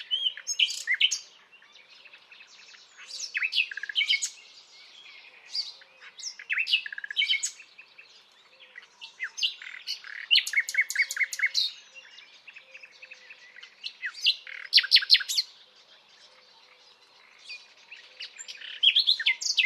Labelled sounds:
Common Nightingale (Luscinia megarhynchos)
- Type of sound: song